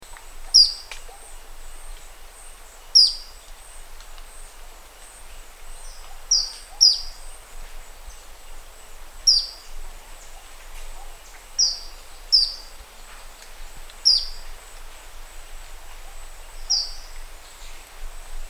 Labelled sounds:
Red-headed Manakin (Ceratopipra rubrocapilla)
- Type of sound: chamado
- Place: Abunã - Transecto 10 - MD, Porto Velho-RO, Rondônia, Brazil
- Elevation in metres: 105
- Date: 2015-11-03 09:30